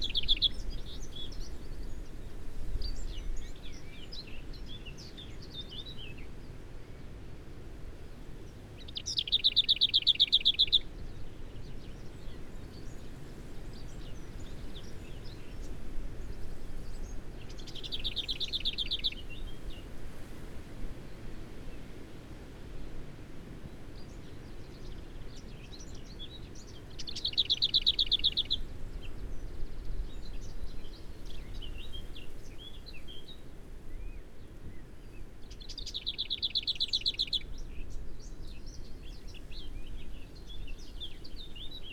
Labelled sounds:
Lesser Whitethroat (Curruca curruca)
- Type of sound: song